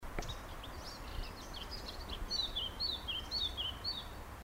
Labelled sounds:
Eurasian Blackcap (Sylvia atricapilla)
- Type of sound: song
- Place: Parque da paz (near Almada), Almada, Setúbal, Portugal
- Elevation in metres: 30
- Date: 2015-10-12 17:30